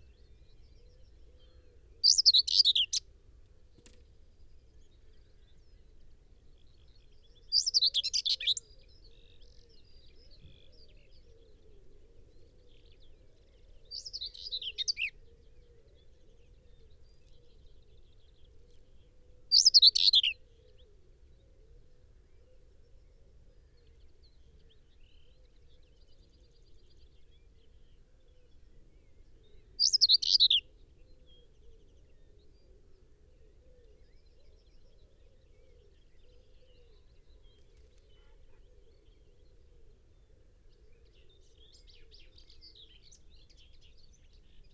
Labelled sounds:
Common Whitethroat (Curruca communis)
- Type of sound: song